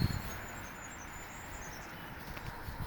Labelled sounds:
Goldcrest (Regulus regulus)
- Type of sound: song
- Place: Liedekerkebos (near Liedekerke), Vlaams-Brabant, Vlaanderen, Belgium
- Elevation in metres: 40
- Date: 2020-02-14 08:30